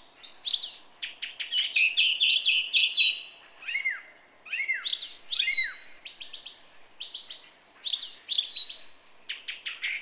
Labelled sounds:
Blyth's Reed Warbler (Acrocephalus dumetorum)